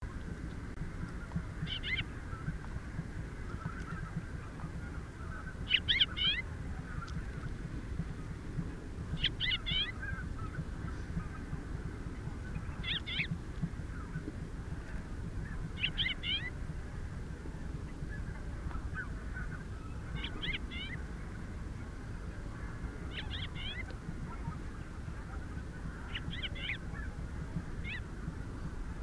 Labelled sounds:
Crested Lark (Galerida cristata)
- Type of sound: subsong?
- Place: NP Hortobagy, Hungary
- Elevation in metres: 110
- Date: 2010-03-20 18:52